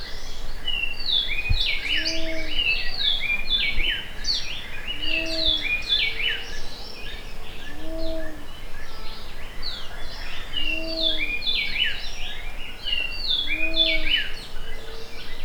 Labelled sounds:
Grey-headed Dove (Leptotila plumbeiceps)
- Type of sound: song